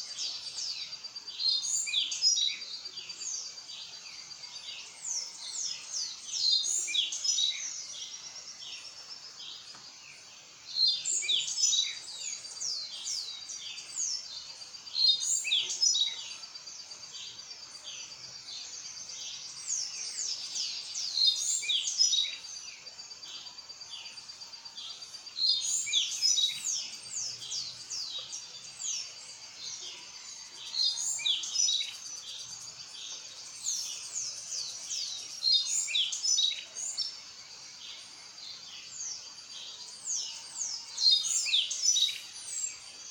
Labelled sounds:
Orange-billed Nightingale-Thrush (Catharus aurantiirostris)
- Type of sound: song